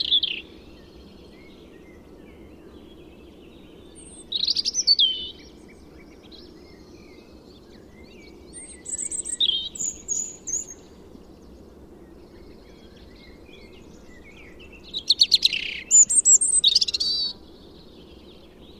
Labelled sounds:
European Robin (Erithacus rubecula)
- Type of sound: song